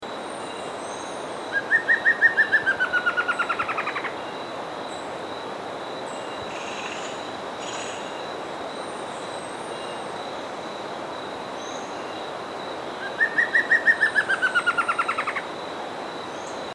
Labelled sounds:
Plain Antvireo (Dysithamnus mentalis)
- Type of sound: song
- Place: Otun Quimbaya Reserve, Colombia
- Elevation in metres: 1900
- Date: 2014-04-08 06:30